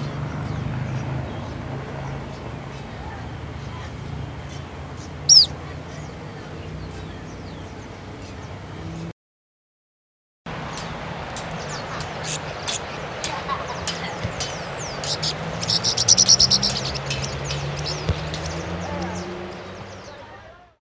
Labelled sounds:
Coopmans's Elaenia (Elaenia brachyptera)
- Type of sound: call